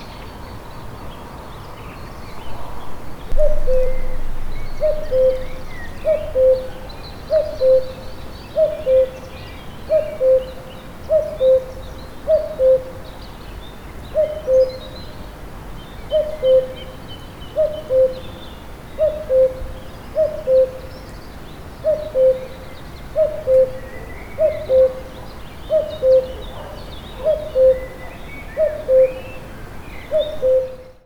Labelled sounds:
Common Cuckoo (Cuculus canorus)
- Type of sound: call